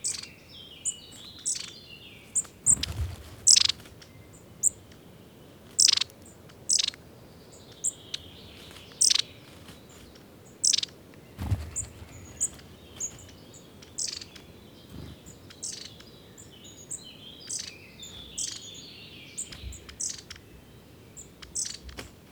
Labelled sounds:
Long-tailed Tit (Aegithalos caudatus)